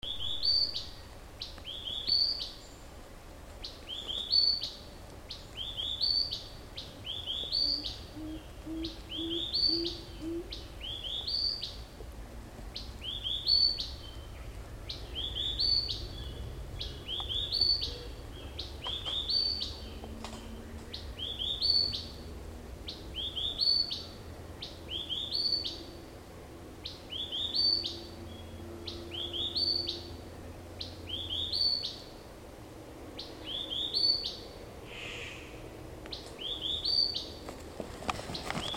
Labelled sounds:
Yellow-breasted Boatbill (Machaerirhynchus flaviventer)
- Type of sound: call
- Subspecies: secundus
- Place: Black Mountain Road, Kuranda, Australia
- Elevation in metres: 340
- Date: 2013-10-31 07:30
- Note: This male began calling above us, I suspect we may have been near a nest. Subspecies presumably M. f. secundus here